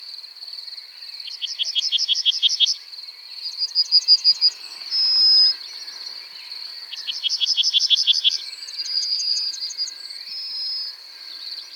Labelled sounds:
Yellowhammer (Emberiza citrinella)
- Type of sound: song
- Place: Herbetswil, Thal, Solothurn, Switzerland
- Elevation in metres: 1000
- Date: 2018-05-31 04:06